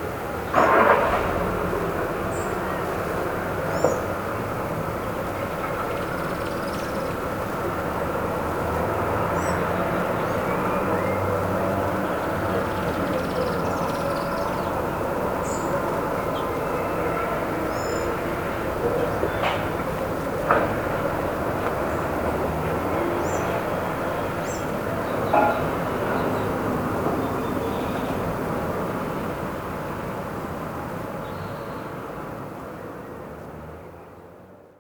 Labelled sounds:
Yellow-winged Tanager (Thraupis abbas)
- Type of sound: call